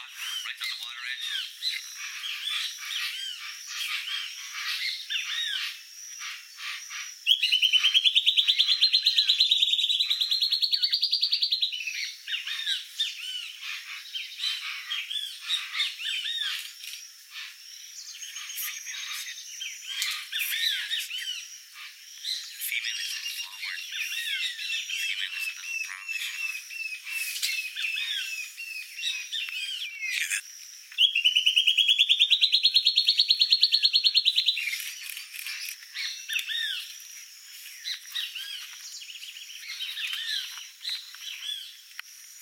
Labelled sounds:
Silvered Antbird (Sclateria naevia)
- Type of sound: call